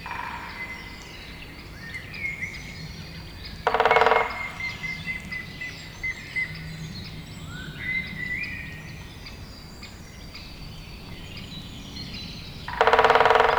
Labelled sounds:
Great Spotted Woodpecker (Dendrocopos major)